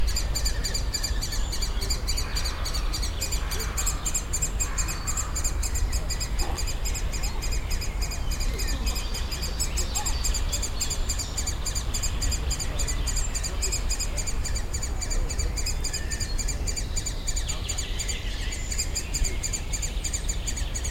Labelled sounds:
Great Spotted Woodpecker (Dendrocopos major)
- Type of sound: begging call
- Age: juvenile
- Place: Palangos miesto savivaldybė (near Palanga), Palangos miesto savivaldybė, Klaipėda County, Lithuania
- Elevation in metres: 10
- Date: 2014-06-06 12:39
- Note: In cavity, woodland, some conifers mixed with many other tress such as birch, oak, ash?, etc